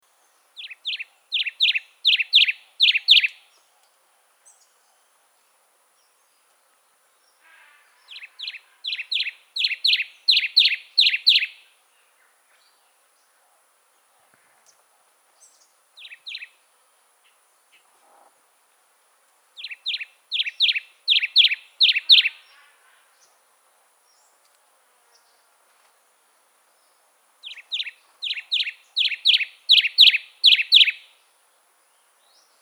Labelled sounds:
Evergreen Forest Warbler (Bradypterus lopezi)
- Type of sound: song
- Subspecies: mariae
- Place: Arusha National Park, road above Fig Tree, Arusha Region, Tanzania
- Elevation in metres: 2100
- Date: 2017-11-10 08:32
- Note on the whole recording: [thanks to James Bradley for confirming the identification]